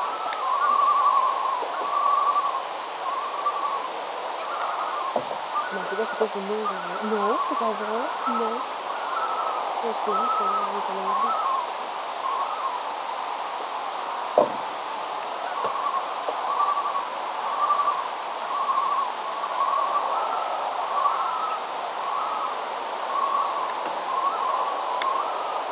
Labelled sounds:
Goldcrest (Regulus regulus)
- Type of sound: call